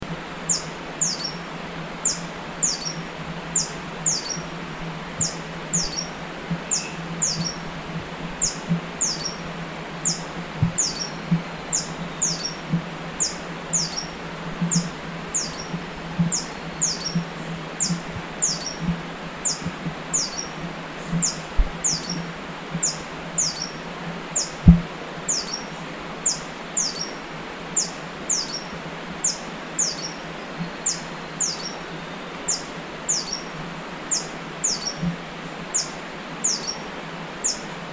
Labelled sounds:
Scale-throated Hermit (Phaethornis eurynome)
- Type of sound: song
- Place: Monte Alegre, Telêmaco Borba, Paraná, Brazil
- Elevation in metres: 850
- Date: 2011-07-24 16:00
- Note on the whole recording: FNJV 29614 - Casa da Floresta